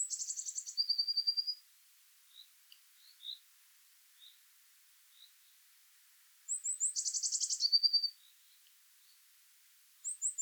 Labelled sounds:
Eurasian Blue Tit (Cyanistes caeruleus)
- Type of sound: song
- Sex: male
- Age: adult
- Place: Gmina Stary Sącz (near Stary Sącz), nowosądecki, Małopolskie, Poland
- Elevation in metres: 380
- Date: 2020-05-17 07:00